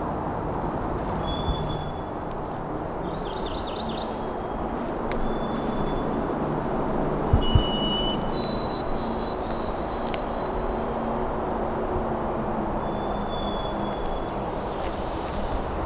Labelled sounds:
White-throated Sparrow (Zonotrichia albicollis)
- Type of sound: song